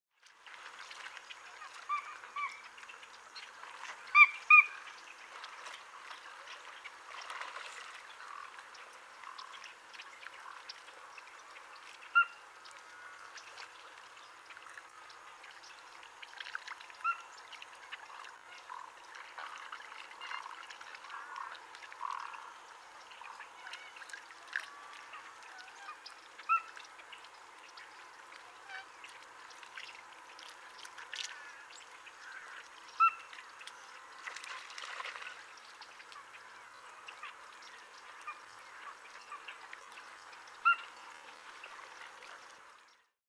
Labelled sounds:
Pied-billed Grebe (Podilymbus podiceps)
- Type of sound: call
- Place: Viera Wetlands, Florida, United States
- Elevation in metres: 10
- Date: 2013-12-30 11:12
- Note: I heard some of the calls from the direction of a pair of Pied-billed Grebes, and some of the calls unseen from the marsh I frequently hear this call from the marsh in the winter, but unseen; I first assumed it was a Sora call, but I hear it from the direction of Pied-billed Grebes when not hidden in marsh vegetation I have since better witnessed Pied-billed Grebes making this call